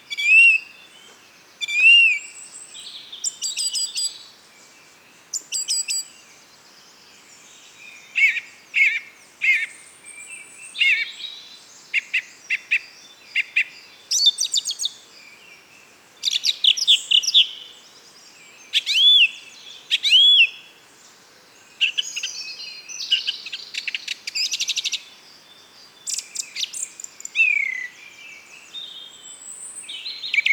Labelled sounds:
Song Thrush (Turdus philomelos)
- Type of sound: song